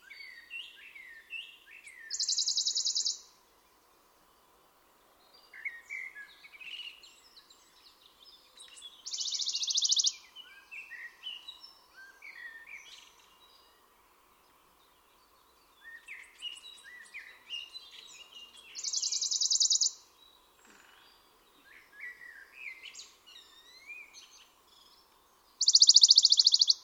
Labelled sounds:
Western Bonelli's Warbler (Phylloscopus bonelli)